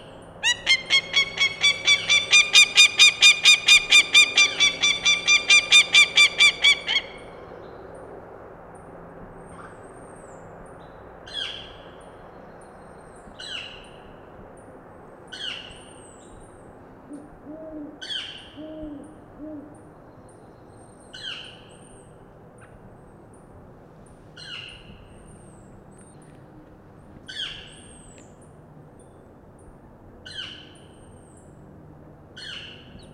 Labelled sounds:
Northern Goshawk (Accipiter gentilis)
- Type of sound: call